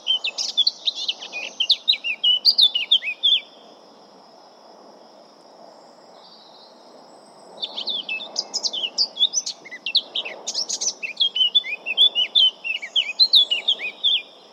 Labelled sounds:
Eurasian Blackcap (Sylvia atricapilla)
- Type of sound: song